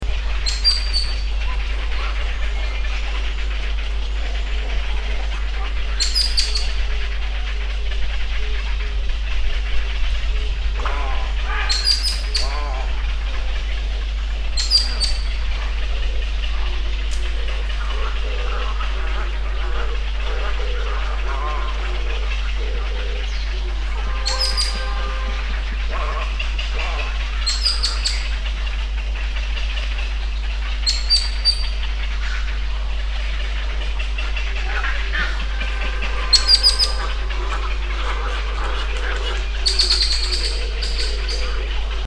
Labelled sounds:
Chinese Blackbird (Turdus mandarinus)
- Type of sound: call
- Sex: male
- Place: Yang County, Shaanxi, China
- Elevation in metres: 1000
- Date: 2012-05-25 10:00
- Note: Elevation is a guess. This site is close to the breeding centre for Crested Ibis. Singing from high in trees that hold a large mixed-species heron colony